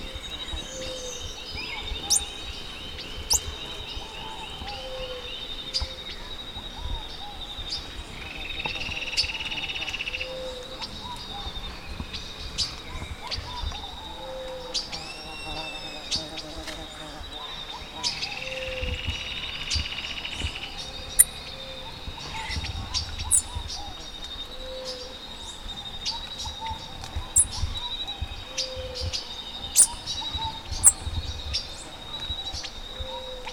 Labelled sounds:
Rufous-breasted Hermit (Glaucis hirsutus)
- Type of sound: flight call
- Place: Caracaraí, Roraima, Brazil
- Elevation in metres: 100
- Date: 2016-01-19 08:00